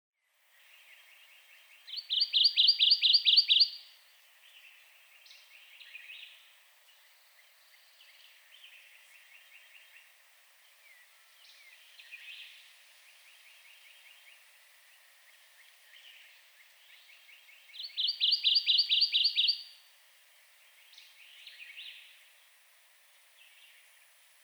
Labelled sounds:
Kentucky Warbler (Geothlypis formosa)
- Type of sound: song
- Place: Florida Caverns State Park, Marianna, Florida, United States
- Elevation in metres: 30
- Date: 2012-04-14 11:03